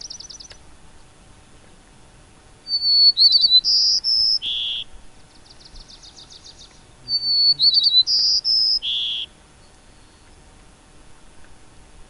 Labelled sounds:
White-crowned Sparrow (Zonotrichia leucophrys)
- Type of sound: song